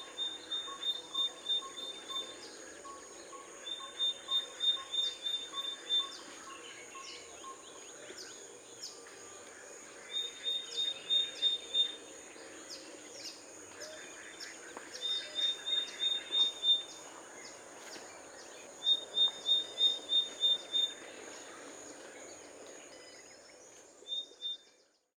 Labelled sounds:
Red-cheeked Wattle-eye (Platysteira blissetti)
- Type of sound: song